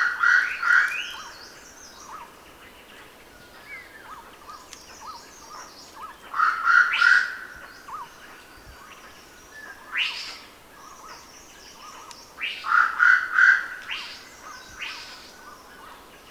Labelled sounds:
Grey Peacock-Pheasant (Polyplectron bicalcaratum)
- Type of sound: call